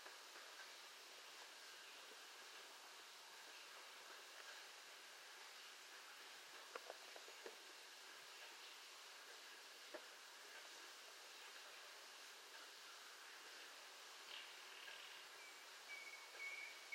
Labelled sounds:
Eared Quetzal (Euptilotis neoxenus)